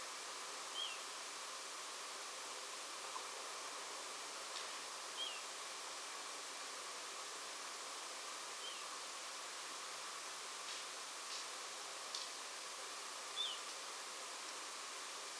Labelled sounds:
Little Ringed Plover (Charadrius dubius)
- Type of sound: nocturnal flight call